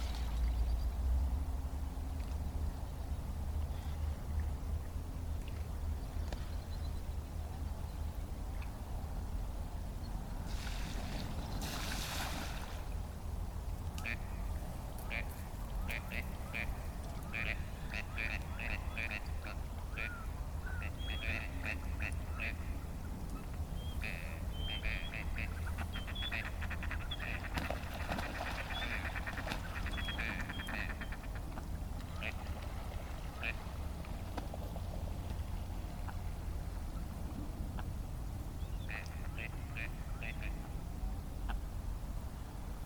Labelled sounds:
Gadwall (Mareca strepera)
- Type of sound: call